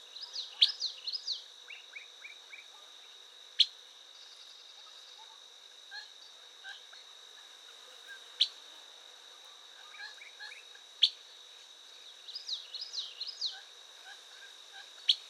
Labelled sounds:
Western Kingbird (Tyrannus verticalis)
- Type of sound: call